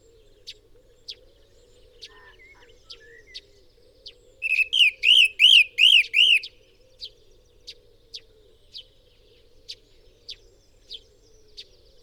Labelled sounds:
Song Thrush (Turdus philomelos)
- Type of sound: song